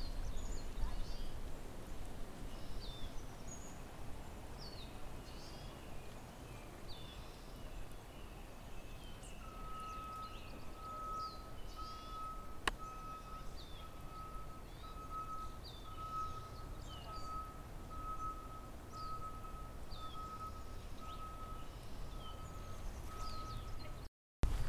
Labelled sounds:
Red-shouldered Hawk (Buteo lineatus)
- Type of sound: call